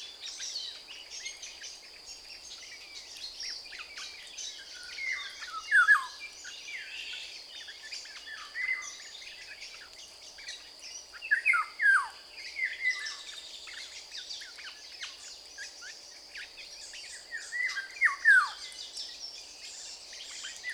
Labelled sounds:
Eurasian Golden Oriole (Oriolus oriolus)